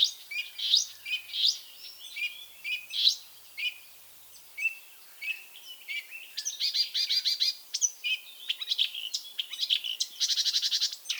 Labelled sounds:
Marsh Warbler (Acrocephalus palustris)